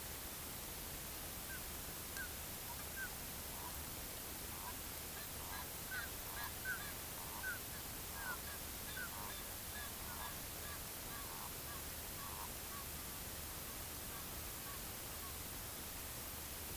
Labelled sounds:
Common Scoter (Melanitta nigra)
- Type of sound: call, flight call, nocturnal flight call
- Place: Filey, North Yorkshire, England, United Kingdom
- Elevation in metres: 40
- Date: 2022-04-18 23:40